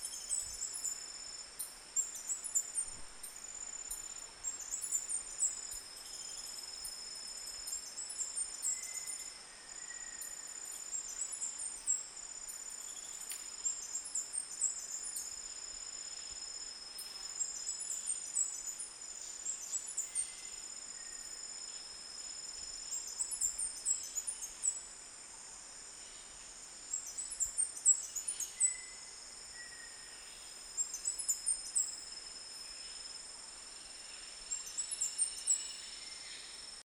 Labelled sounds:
Orange-billed Sparrow (Arremon aurantiirostris)
- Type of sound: song